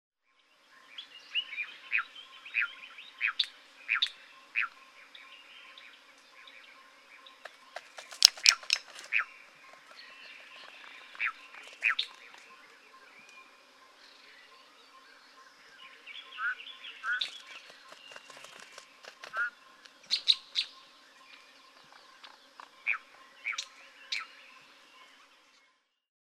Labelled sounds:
Chinspot Batis (Batis molitor)
- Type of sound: call
- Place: Kasanka National Park, Northern Province, Zambia
- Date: 2016-09-22 07:00